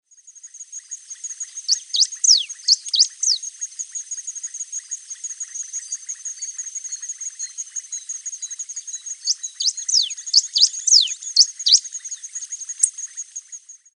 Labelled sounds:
Black-and-rufous Warbling Finch (Poospiza nigrorufa)
- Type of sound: song
- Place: Paraje S Vazquez, Montevideo, Uruguay
- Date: 2004-01-15